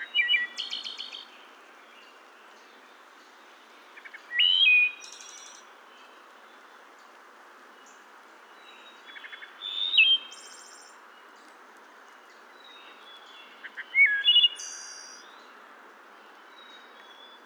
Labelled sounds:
Wood Thrush (Hylocichla mustelina)
- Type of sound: song